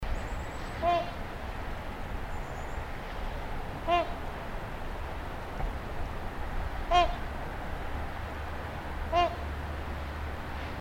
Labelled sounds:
Trumpeter Swan (Cygnus buccinator)
- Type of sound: call
- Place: Beaudette Park, Oakland County, Michigan, United States
- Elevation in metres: 280
- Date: 2016-01-08 14:00